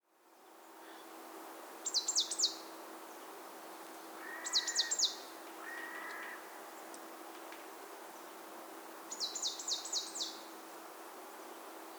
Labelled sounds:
Marsh Tit (Poecile palustris)
- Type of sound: song
- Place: Rheindelta - Rheinholz, Gaißau, Vorarlberg, Austria
- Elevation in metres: 420
- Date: 2022-01-17 12:45